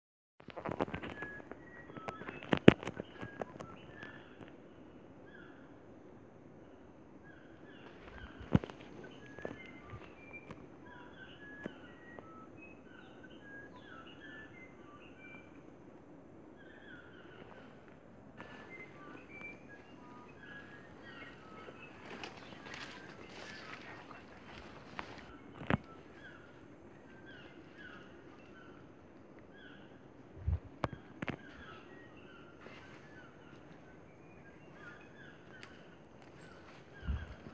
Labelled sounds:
Musician Wren (Cyphorhinus arada)
- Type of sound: song
- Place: Pitalito-Mocoa road, km 51 trail, Santa Rosa, Cauca, Colombia
- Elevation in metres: 1200
- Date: 2016-05-16 08:00